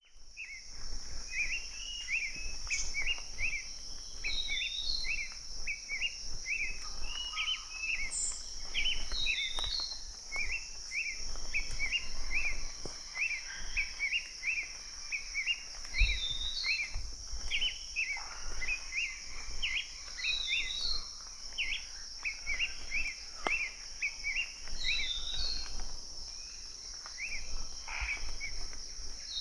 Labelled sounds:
Sumba Jungle Flycatcher (Cyornis stresemanni)
- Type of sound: song
- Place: KM51 Forest Patches, 8km East of Lewa, Indonesia
- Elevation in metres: 650
- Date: 2016-10-02 06:30